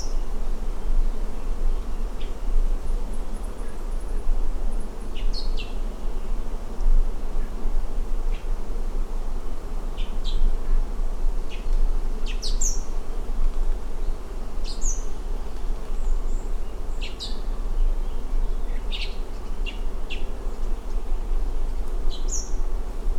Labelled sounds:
Common Blackbird (Turdus merula)